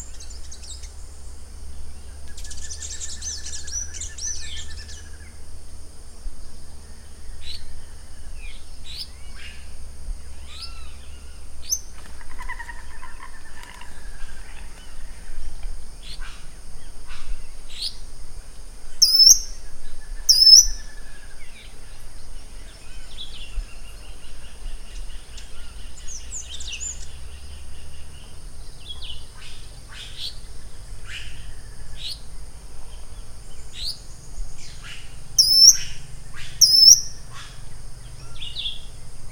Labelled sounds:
Ochre-lored Flatbill (Tolmomyias flaviventris)
- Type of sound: song